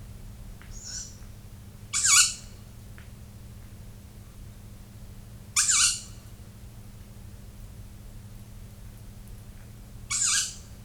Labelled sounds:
Tawny Owl (Strix aluco)
- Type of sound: begging call